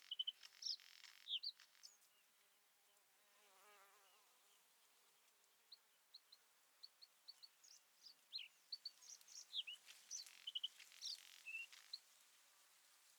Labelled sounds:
Bluethroat (Luscinia svecica)
- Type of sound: song